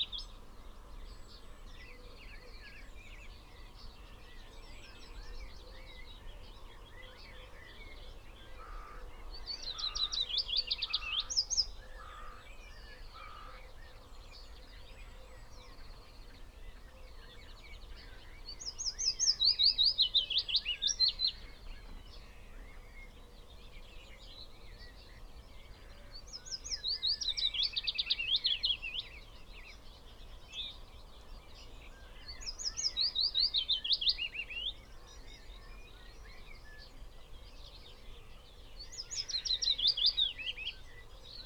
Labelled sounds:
Willow Warbler (Phylloscopus trochilus)
- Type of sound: song